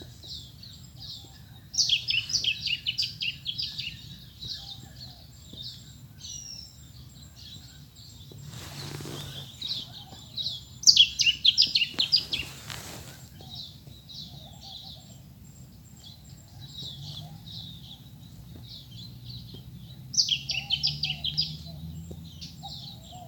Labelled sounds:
Lemon-bellied Flyrobin (Microeca flavigaster)
- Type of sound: song
- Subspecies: flavigaster
- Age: adult
- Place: Coconut Grove, City of Darwin, Northern Territory, Australia
- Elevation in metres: 10
- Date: 2023-03-31 18:33
- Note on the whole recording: singing from mangrove perch